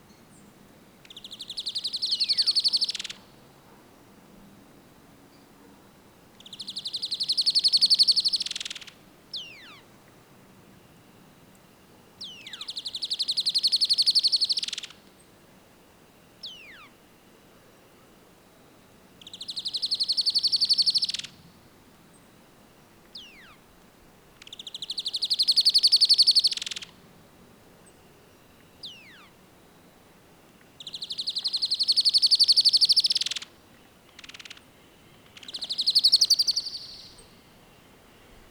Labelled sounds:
Long-tailed Cinclodes (Cinclodes pabsti)
- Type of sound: song